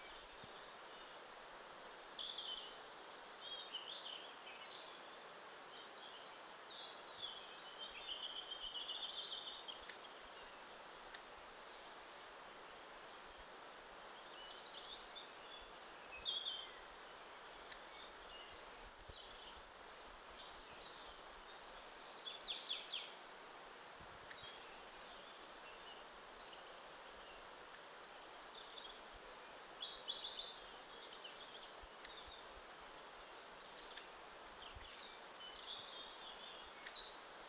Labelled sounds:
Hawfinch (Coccothraustes coccothraustes)
- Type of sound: call